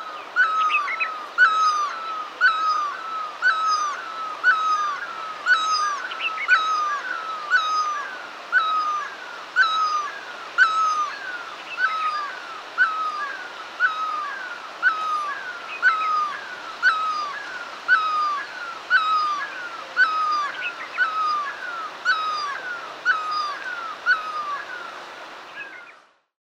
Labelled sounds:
Great Barbet (Psilopogon virens)
- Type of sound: song